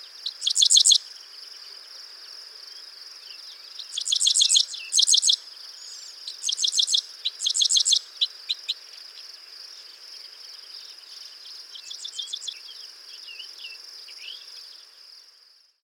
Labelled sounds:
Dickcissel (Spiza americana)